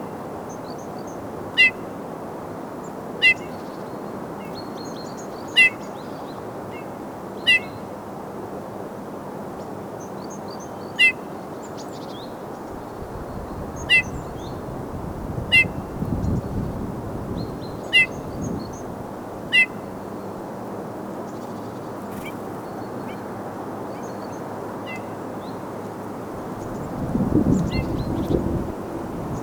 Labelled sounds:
Eurasian Bullfinch (Pyrrhula pyrrhula)
- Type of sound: call